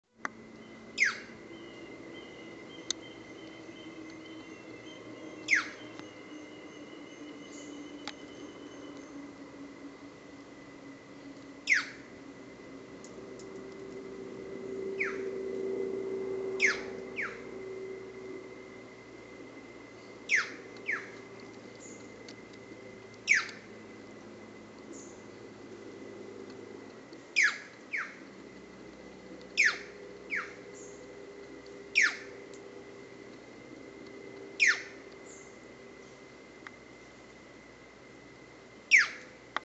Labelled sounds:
Black-chested Jay (Cyanocorax affinis)
- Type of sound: alarm call
- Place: Dindal, Cundinamarca, Colombia
- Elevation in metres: 600
- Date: 2015-08-04 06:30